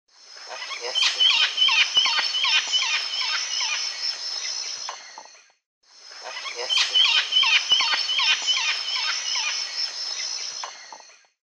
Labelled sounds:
Red-fan Parrot (Deroptyus accipitrinus)
- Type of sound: flight call
- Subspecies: accipitrinus
- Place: Pastaza: Kapawi area, left bank Río Pastaza, Ecuador
- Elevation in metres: 250